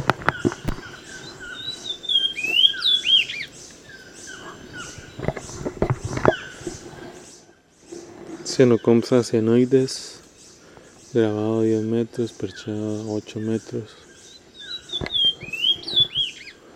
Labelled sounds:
Indigotykknebb (Cyanocompsa cyanoides)
- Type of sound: song